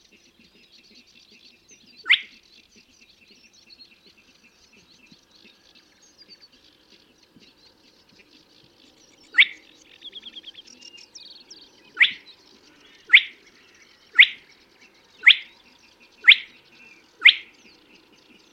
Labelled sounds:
Spotted Crake (Porzana porzana)
- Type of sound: duet
- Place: Nyköping Municipality, Södermanlands län, Sweden
- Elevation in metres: 10
- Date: 2021-06-10 00:00